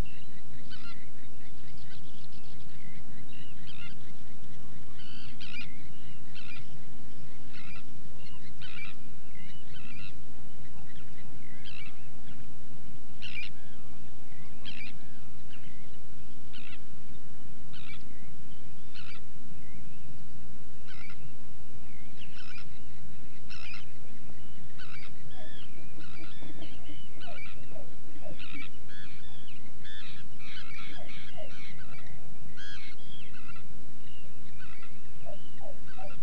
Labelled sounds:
Sandwich Tern (Thalasseus sandvicensis)
- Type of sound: flight call